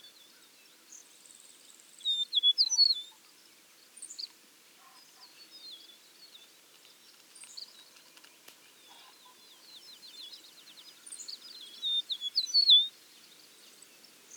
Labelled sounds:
Eastern Meadowlark (Sturnella magna)
- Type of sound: song